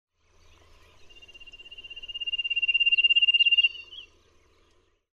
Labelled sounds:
Trilling Cisticola (Cisticola woosnami)